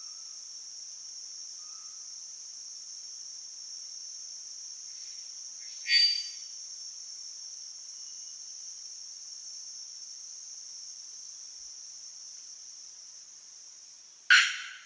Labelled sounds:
Three-wattled Bellbird (Procnias tricarunculatus)
- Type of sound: song